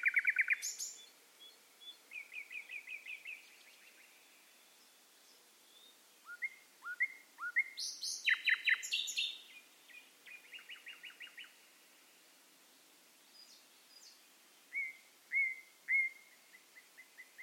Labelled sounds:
Common Nightingale (Luscinia megarhynchos)
- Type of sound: song